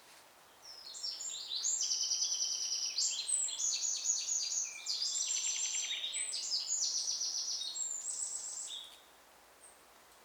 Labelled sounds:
Eurasian Wren (Troglodytes troglodytes)
- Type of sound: song